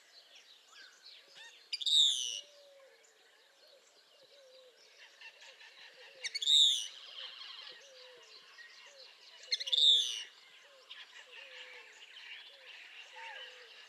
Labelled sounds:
Thick-billed Kingbird (Tyrannus crassirostris)
- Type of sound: call